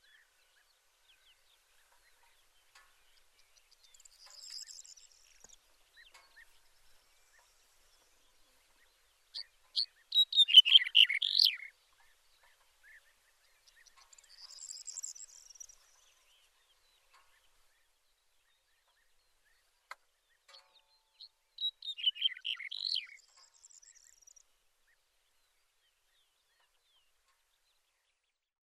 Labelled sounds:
Black-headed Bunting (Emberiza melanocephala)
- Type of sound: song